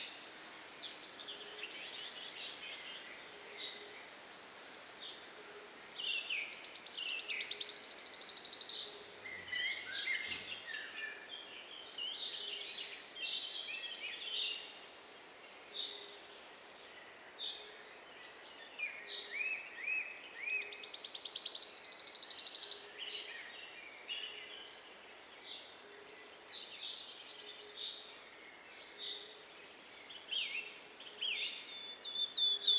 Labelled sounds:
Wood Warbler (Phylloscopus sibilatrix)
- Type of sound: song